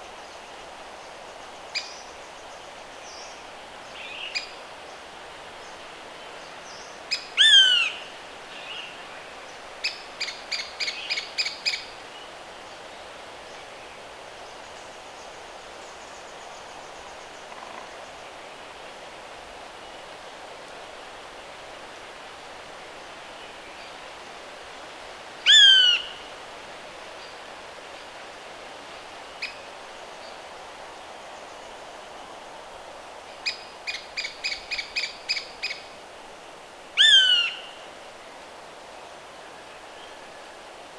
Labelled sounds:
Lesser Yellownape (Picus chlorolophus)
- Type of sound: call